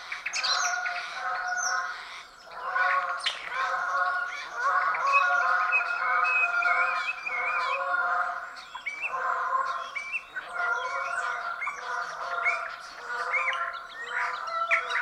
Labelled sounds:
Common Starling (Sturnus vulgaris)
- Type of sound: song